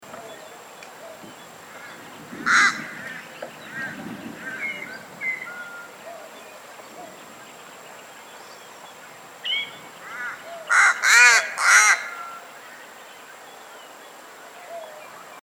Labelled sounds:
Cuban Palm Crow (Corvus minutus)
- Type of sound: call
- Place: Najasa, Camagüey, Cuba
- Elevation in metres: 100
- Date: 2015-04-17